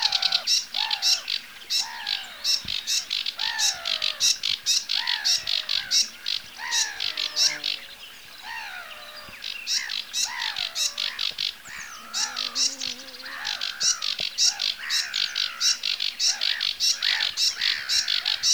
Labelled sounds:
Sedge Warbler (Acrocephalus schoenobaenus)
- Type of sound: song